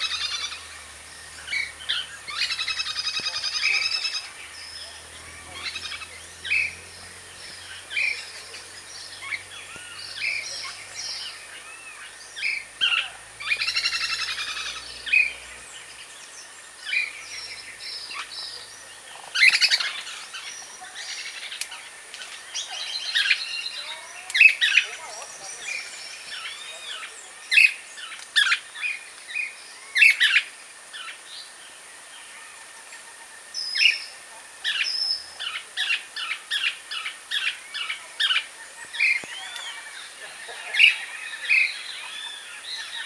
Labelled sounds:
Short-crested Flycatcher (Myiarchus ferox)
- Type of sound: call